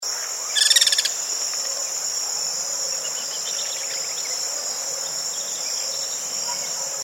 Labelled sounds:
Guira Cuckoo (Guira guira)
- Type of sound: call
- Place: Reserva Ecológica de Guapiaçu, RJ, Brazil
- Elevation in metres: 35
- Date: 2005-04-10 10:30